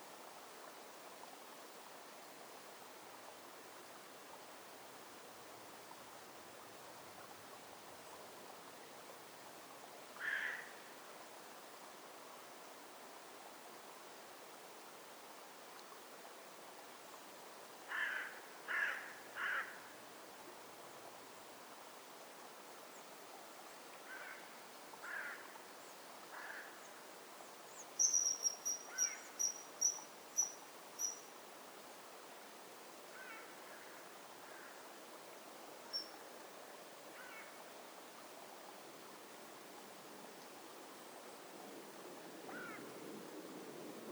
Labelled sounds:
Common Kingfisher (Alcedo atthis)
- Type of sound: flight call